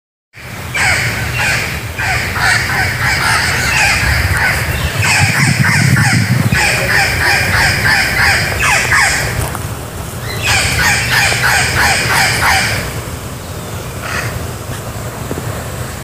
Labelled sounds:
Red-crowned Amazon (Amazona viridigenalis)
- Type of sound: call
- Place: Orange, Orange County, California, United States
- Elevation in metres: 170
- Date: 2015-07-06 18:00
- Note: Sound track normalized, wind on mic flattened in mid track at 250hz frequency (about a 3 second interval)